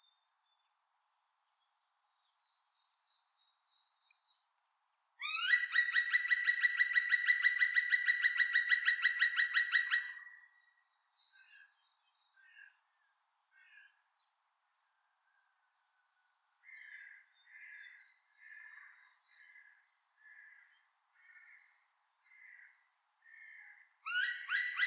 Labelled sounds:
Black Woodpecker (Dryocopus martius)
- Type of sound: song
- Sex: male
- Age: adult
- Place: Dahme-Spreewald (near Königs Wusterhausen), Brandenburg, Germany
- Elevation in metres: 40
- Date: 2024-02-11 09:04